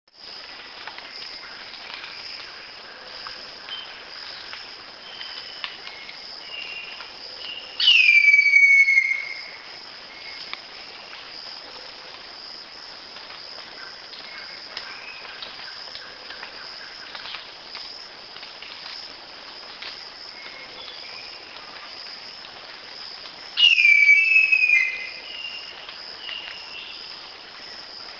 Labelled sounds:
Slate-colored Hawk (Buteogallus schistaceus)
- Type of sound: call
- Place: Pardo River, boundary Serra do Pardo National Park and Terra do Meio Ecological Station., Brazil
- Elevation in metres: 185
- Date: 2009-05-10 07:35